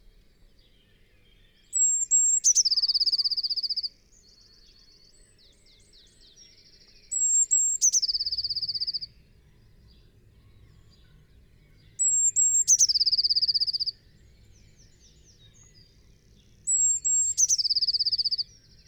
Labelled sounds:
Eurasian Blue Tit (Cyanistes caeruleus)
- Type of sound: song
- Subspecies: obscurus
- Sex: male
- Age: adult
- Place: Ryedale District (near Helperthorpe), North Yorkshire, England, United Kingdom
- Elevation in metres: 80
- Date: 2020-04-24 05:10
- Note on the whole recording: Blue tit song ... dpa 4060s in parabolic to MixPre3 ... not filtered ... background noise